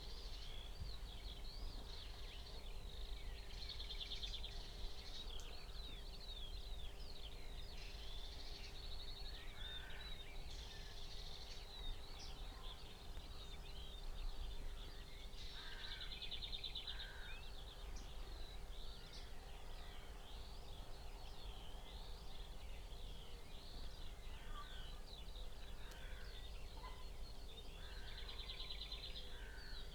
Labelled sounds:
Willow Warbler (Phylloscopus trochilus)